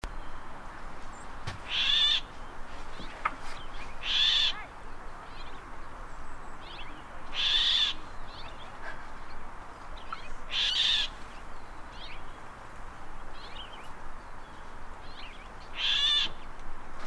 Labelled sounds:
Virginia Rail (Rallus limicola)
- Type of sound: call
- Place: Swan Lake, Victoria, Vancouver Island, BC, Canada
- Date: 2012-09-30 10:10